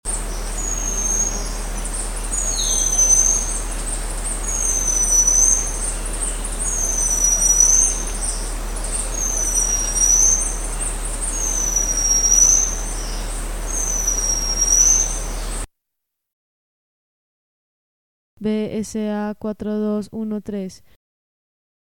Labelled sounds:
Andean Laniisoma (Laniisoma buckleyi)
- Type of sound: Mauricio Álvarez-Rebolledo (Colección de Sonidos Ambientales - Instituto Humboldt)
- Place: Territorio Kofán, Cuenca alta de los ríos Rumiyaco y Ranchería-Maloca Taita Querubín, Colombia
- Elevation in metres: 800
- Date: 1998-01-09